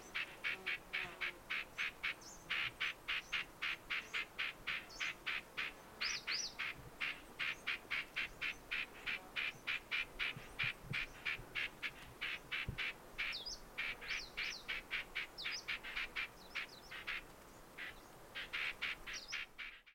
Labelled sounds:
Common Whitethroat (Curruca communis)
- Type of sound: call